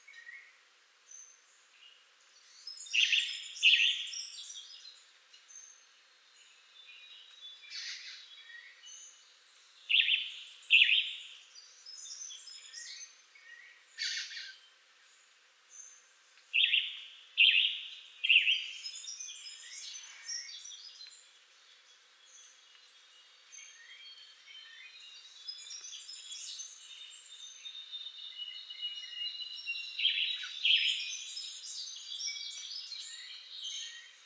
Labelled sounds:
Flame-colored Tanager (Piranga bidentata)
- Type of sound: song